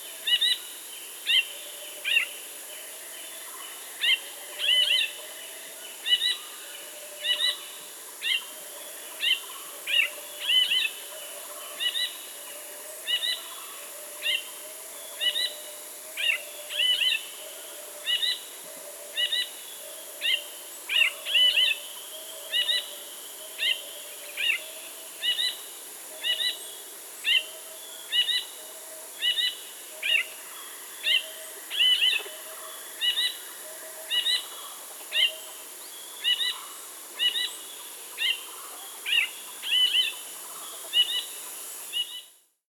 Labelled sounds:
Cinereous Bulbul (Hemixos cinereus)
- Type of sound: call